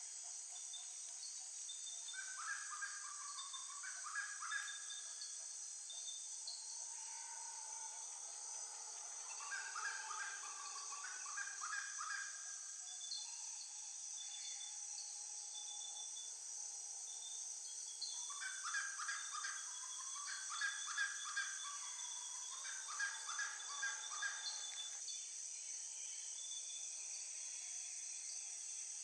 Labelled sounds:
Russet-naped Wood Rail (Aramides albiventris)
- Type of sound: song
- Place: Refugio Bartola, El Castillo, Departamento de Río San Juan, Nicaragua
- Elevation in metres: 70
- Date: 2017-03-11 05:20